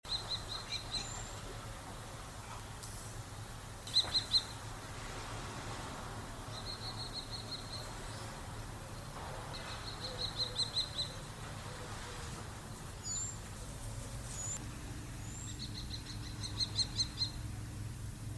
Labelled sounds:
Common Kestrel (Falco tinnunculus)
- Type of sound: call
- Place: Praia Dona Ana (near Lagos), Faro, Portugal
- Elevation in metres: 0
- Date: 2022-08-23 7:10